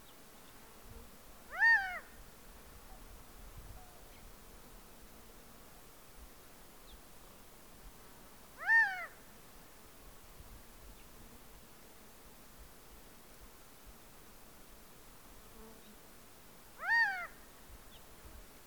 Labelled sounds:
Gambel's Quail (Callipepla gambelii)
- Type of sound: call